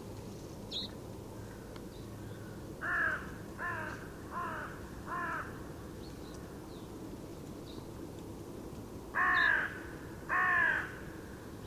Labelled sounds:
Carrion Crow (Corvus corone)
- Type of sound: call